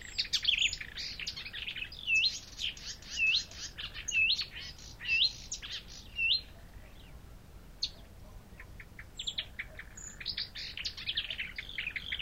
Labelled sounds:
Marsh Warbler (Acrocephalus palustris)
- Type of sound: song